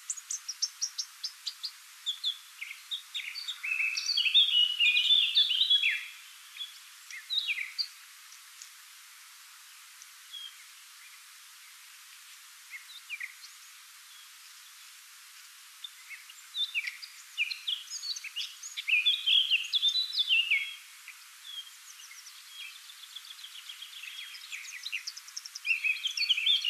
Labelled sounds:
Eurasian Blackcap (Sylvia atricapilla)
- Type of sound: song